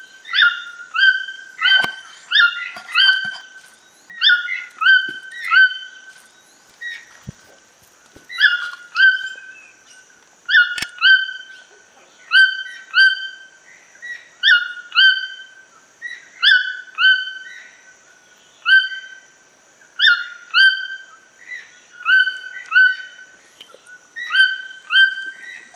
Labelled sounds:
White-throated Toucan (Ramphastos tucanus)
- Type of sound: song
- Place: Presidente Figueiredo, Amazonas, Brazil
- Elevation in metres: 70
- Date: 2019-08-01 9:42